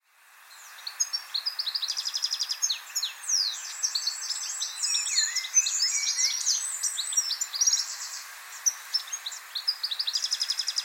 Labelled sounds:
European Goldfinch (Carduelis carduelis)
- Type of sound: song
- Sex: male
- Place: Litoral de Moledo (near Vila Praia de Âncora), Caminha, Viana do Castelo, Portugal
- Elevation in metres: 10
- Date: 2021-06-10 11:21